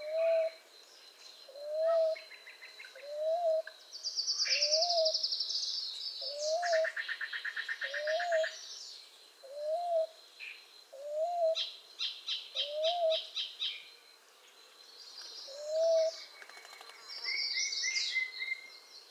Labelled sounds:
Common Ground Dove (Columbina passerina)
- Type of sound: song